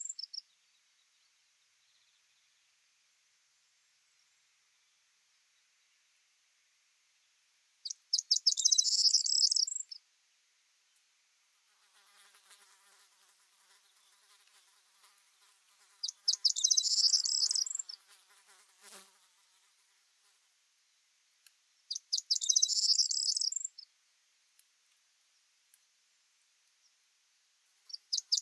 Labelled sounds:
Corn Bunting (Emberiza calandra)
- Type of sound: song